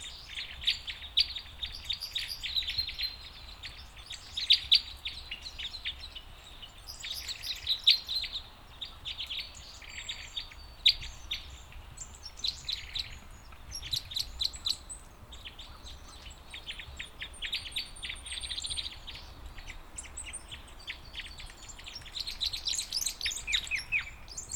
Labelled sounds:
Red Crossbill (Loxia curvirostra)